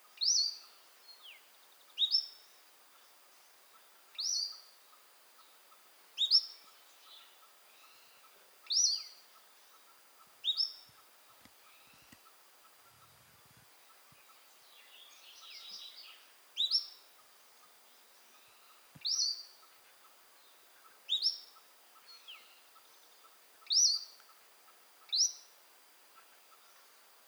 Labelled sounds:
Cordilleran Flycatcher (Empidonax occidentalis)
- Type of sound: song